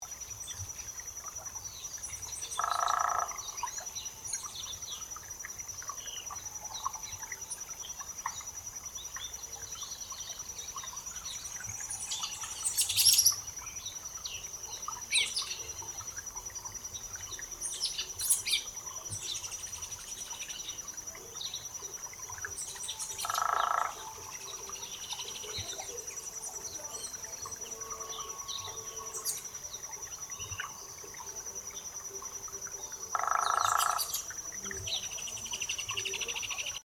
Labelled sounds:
Scarlet-backed Woodpecker (Veniliornis callonotus)
- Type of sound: drumming
- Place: Colibri Trail, Rio Ayampe Reserve, Manabí Province, Ecuador
- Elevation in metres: 30
- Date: 2022-01-12 09:30
- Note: About 20m away in tropical deciduous forest